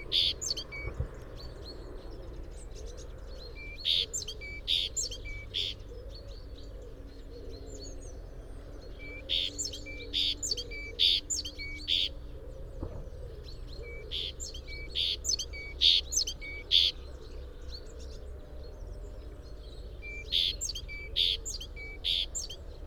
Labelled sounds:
Great Tit (Parus major)
- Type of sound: call